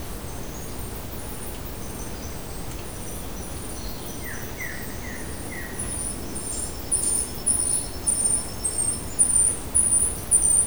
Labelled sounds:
Olive-striped Flycatcher (Mionectes olivaceus)
- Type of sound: song